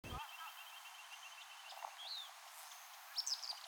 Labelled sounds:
Southern Scrub Flycatcher (Sublegatus modestus)
- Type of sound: call
- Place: Muaná, State of Pará, Brazil
- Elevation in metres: 0
- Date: 2017-06-27 12:00
- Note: Up to four individuals seen in shrubby habitat in natural grassfield in Marajó island